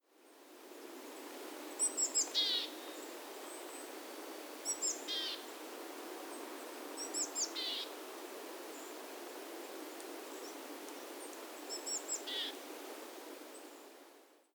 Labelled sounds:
Willow Tit (Poecile montanus)
- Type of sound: call
- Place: Tychy, Tychy, śląskie, Poland
- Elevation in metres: 260
- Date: 2020-01-25 11:50